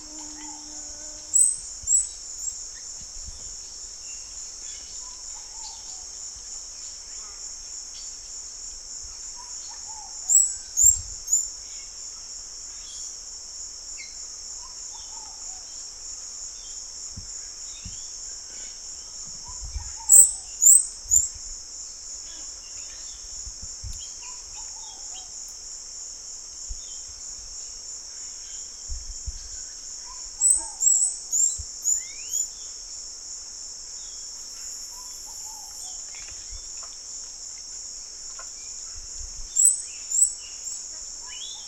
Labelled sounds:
Golden-spangled Piculet (Picumnus exilis)
- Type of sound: song
- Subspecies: undulatus
- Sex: male
- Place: Caracaraí, Roraima, Brazil
- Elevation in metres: 100
- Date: 2016-01-20 09:30